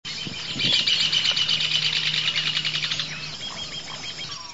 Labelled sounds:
Rufous Hornero (Furnarius rufus)
- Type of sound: song
- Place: Estancia S. Juan Poriahu, Corrientes, Argentina
- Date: 1992-11-11 6:30